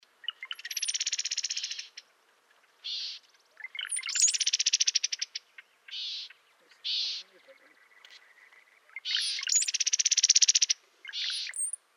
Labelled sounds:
Brown-headed Cowbird (Molothrus ater)
- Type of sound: call, song
- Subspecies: obscurus
- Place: Foothills Road, Cochise County, Arizona, United States
- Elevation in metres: 1300
- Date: 2015-05-24 08:22
- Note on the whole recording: Up to 4 males displaying to 1 female, which was rattling, while being scolded by two Black-tailed Gnatcatchers; they gradually flew off without any results observed